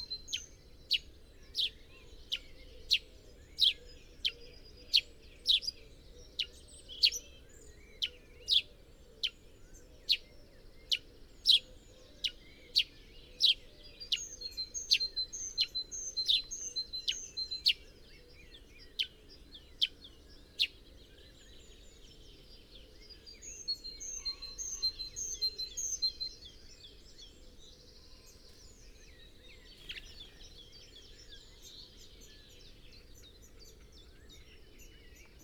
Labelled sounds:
Eurasian Tree Sparrow (Passer montanus)
- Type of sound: call